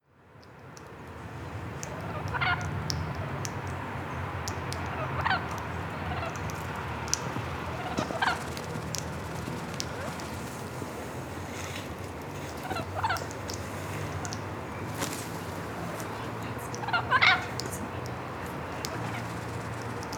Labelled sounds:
Yellow-headed Amazon (Amazona oratrix)
- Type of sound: begging call, call, foraging sound
- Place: Stuttgart, Baden-Württemberg, Germany
- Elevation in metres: 220
- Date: 2018-11-25 09:51